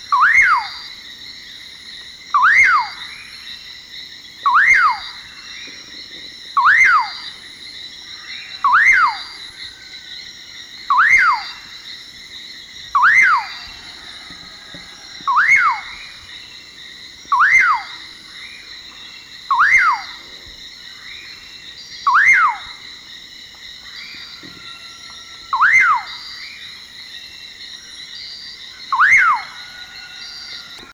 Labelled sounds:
Pauraque (Nyctidromus albicollis)
- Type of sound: song